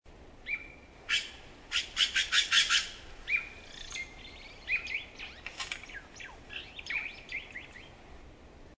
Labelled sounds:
Red-rumped Cacique (Cacicus haemorrhous)
- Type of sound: call, song
- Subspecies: affinis
- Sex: male
- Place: Iguazú, Misiónes, Argentina
- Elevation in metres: 190
- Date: 1998-08-08 11:30
- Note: Songs and calls of solitary male perched in an old colony site in a Pindó palm. Includes some rare soft sounds at the end. In background a Swallow-tailed Manakin